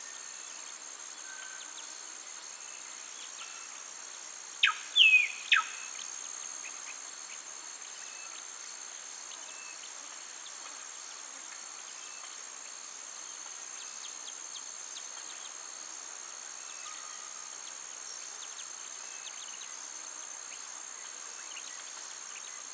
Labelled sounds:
Hair-crested Drongo (Dicrurus hottentottus)
- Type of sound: song